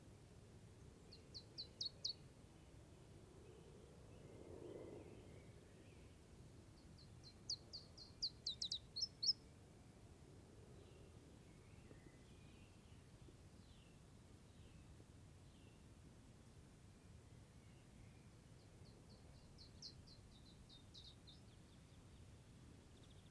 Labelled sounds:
Iberian Chiffchaff (Phylloscopus ibericus)
- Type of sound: song
- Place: Great Britain (near Newburgh), Aberdeenshire, Scotland, United Kingdom
- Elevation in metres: 10
- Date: 2019-05-20 15:00